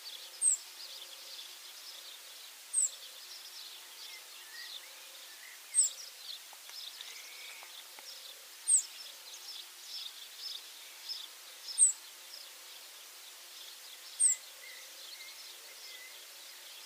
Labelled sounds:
Rock Bunting (Emberiza cia)
- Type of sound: alarm call